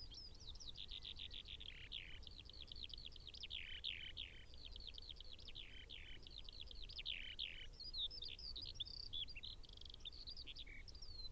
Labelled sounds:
Eurasian Skylark (Alauda arvensis)
- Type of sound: song